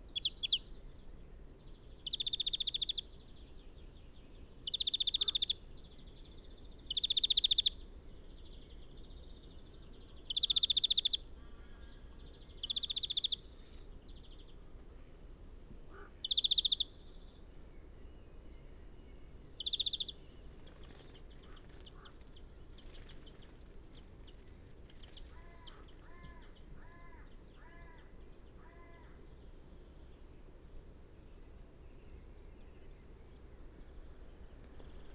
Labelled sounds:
European Greenfinch (Chloris chloris)